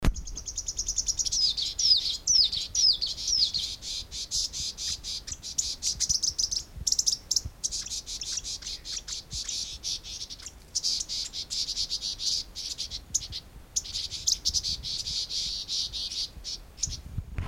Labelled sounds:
Large Scrubwren (Sericornis nouhuysi)
- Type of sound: call, song
- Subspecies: nouhuysi
- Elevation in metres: 3100
- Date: 2018-09-30 10:00